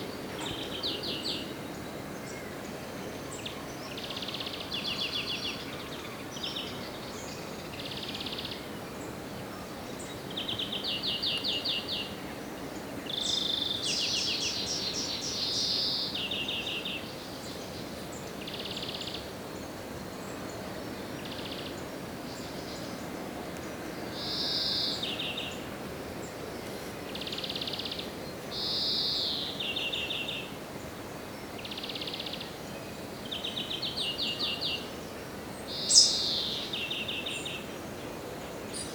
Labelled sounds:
European Greenfinch (Chloris chloris)
- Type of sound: song
- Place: Vila Nova de Cacela (near Tavira), Vila Real de Santo António, Faro, Portugal
- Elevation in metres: 0
- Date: 2019-03-11 18:28